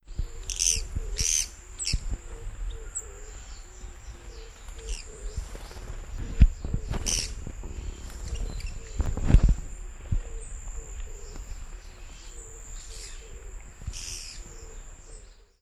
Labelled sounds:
Japanese Pygmy Woodpecker (Yungipicus kizuki)
- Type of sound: song
- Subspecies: amamii
- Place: Kinsakubaru, Amami-Oshima, Kagoshima Prefecture, Japan
- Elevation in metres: 320
- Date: 2014-08-30 08:30